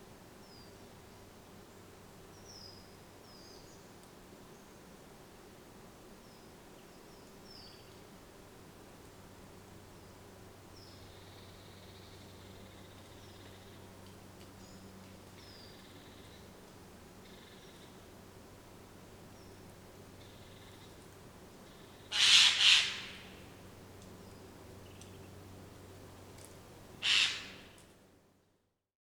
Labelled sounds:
Eurasian Jay (Garrulus glandarius)
- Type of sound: call